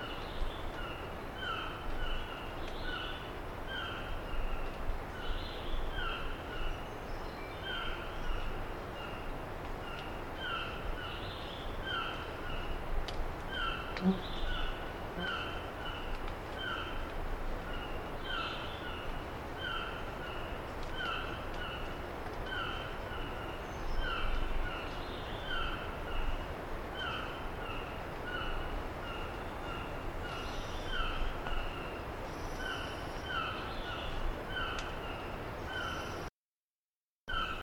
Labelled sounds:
Yellow-throated Toucan (Ramphastos ambiguus)